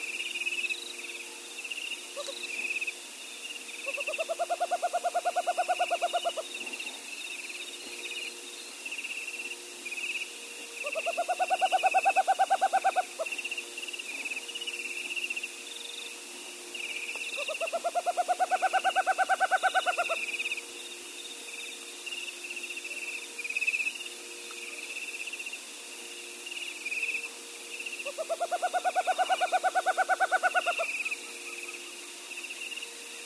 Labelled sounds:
Koepcke's Screech Owl (Megascops koepckeae)
- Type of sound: song